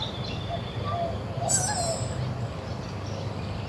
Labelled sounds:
Bar-shouldered Dove (Geopelia humeralis)
- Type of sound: call
- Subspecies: inexpectata
- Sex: male
- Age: adult
- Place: Charles Darwin University, Darwin Municipality, Northern Territory, Australia
- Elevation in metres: 10
- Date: 2021-05-10 07:42
- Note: post-copulation triumphal call made by male after alighting from female's back; call given with neck extended upwards and head held high; this call was made after each copulation event (of 4 that I saw), but only managed to get one clear recording